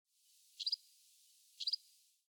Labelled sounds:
European Serin (Serinus serinus)
- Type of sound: call, flight call, trekroep
- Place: Bruuk, Groesbeek, Gelderland, Netherlands
- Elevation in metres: 20
- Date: 2014-10-26 08:30